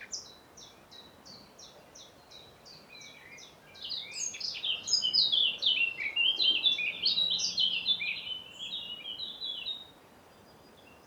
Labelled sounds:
Eurasian Blackcap (Sylvia atricapilla)